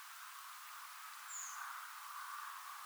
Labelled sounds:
Redwing (Turdus iliacus)
- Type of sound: nocturnal flight call
- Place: Kerlouan, France
- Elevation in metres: 10
- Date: 2023-10-20 01:00